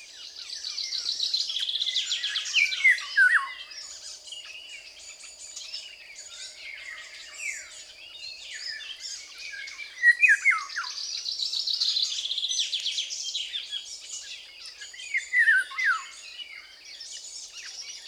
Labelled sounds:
Eurasian Golden Oriole (Oriolus oriolus)